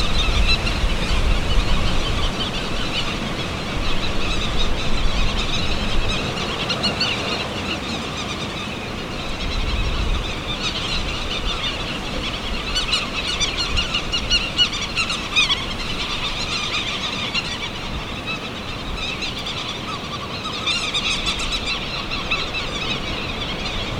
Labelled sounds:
Providence Petrel (Pterodroma solandri)
- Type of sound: flight call